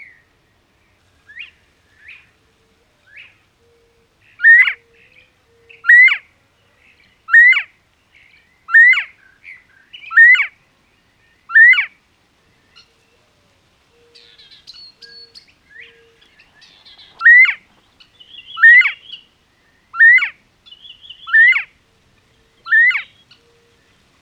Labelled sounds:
Northern Bobwhite (Colinus virginianus)
- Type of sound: call